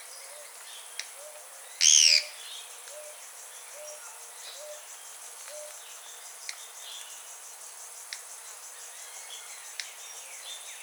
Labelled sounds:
Pale-eyed Pygmy Tyrant (Atalotriccus pilaris)
- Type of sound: call, song
- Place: Mana Dulce, Cundinamarca, Colombia
- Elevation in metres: 380
- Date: 2020-04-10 17:00